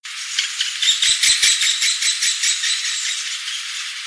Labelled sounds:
Hairy Woodpecker (Leuconotopicus villosus)
- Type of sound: call
- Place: Mount Ord, Maricopa County, Arizona, United States
- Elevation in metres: 1700
- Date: 2015-03-04 13:30
- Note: Amplification, low and high pass filters used in Audacity. Likely same individual as XC282851